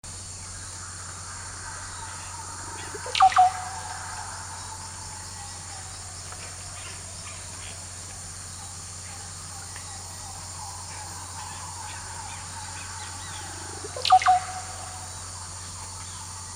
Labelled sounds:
Russet-backed Oropendola (Psarocolius angustifrons)
- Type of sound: song
- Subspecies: angustifrons
- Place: Yarina Lodge, Rio Napo, Orellana, Ecuador
- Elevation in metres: 320
- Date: 2017-01-16 07:30
- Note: Singing from exposed perch on small tree in shallow lagoon